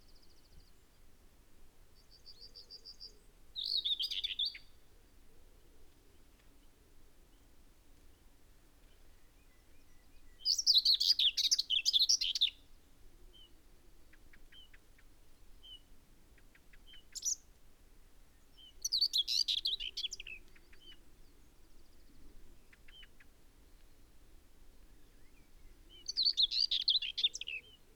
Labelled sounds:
Common Whitethroat (Curruca communis)
- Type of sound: song